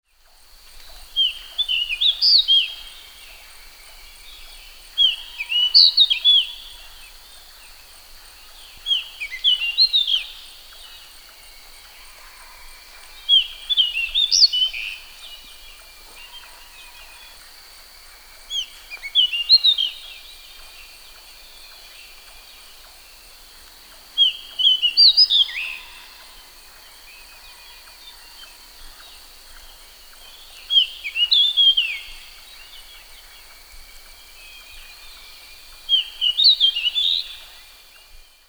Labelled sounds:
Pied Bush Chat (Saxicola caprata)
- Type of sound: song
- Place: Tmat Boey, Preah Vihear Province, Cambodia
- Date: 2009-02-20